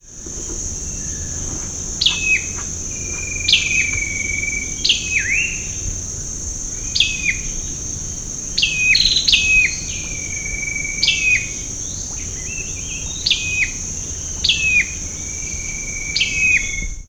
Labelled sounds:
Ashy Tailorbird (Orthotomus ruficeps)
- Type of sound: call
- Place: Tambon Pak Nam, Amphoe Mueang Krabi, Chang Wat Krabi, Thailand
- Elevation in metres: 10
- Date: 1990-05-07